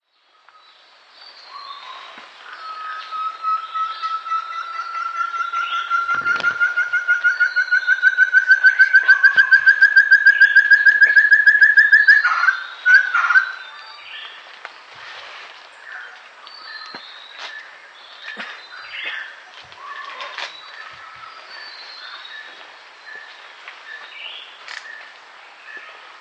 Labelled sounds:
Ferruginous Partridge (Caloperdix oculeus)
- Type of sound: song
- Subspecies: oculeus
- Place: Bentong, Bentong, Pahang, Malaysia
- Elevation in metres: 900
- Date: 2019-07-26 09:30